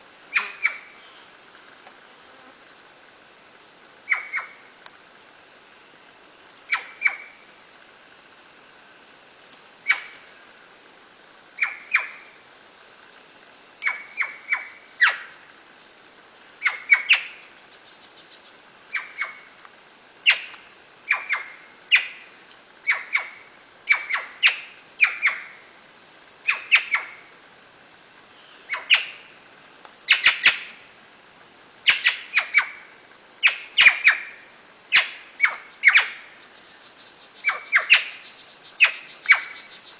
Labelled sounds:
Plush-crested Jay (Cyanocorax chrysops)
- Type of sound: song
- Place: Campo Belo do Sul, Santa Catarina, Brazil
- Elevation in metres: 900
- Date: 2012-02-06 17:15